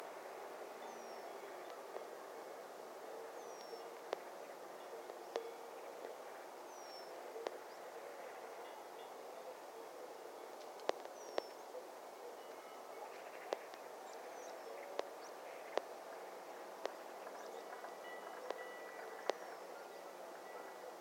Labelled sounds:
Eurasian Penduline Tit (Remiz pendulinus)
- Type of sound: flight call
- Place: Albussac, Corrèze, Nouvelle-Aquitaine, France
- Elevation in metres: 500
- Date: 2020-11-18 09:37
- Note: oiseau en migration active